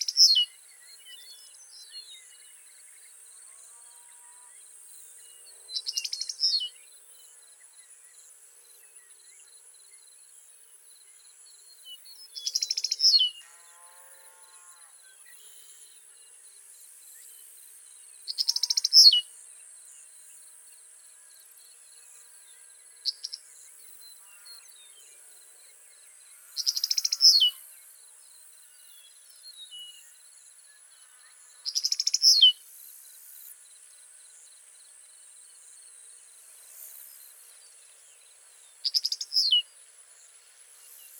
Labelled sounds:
Eastern Meadowlark (Sturnella magna)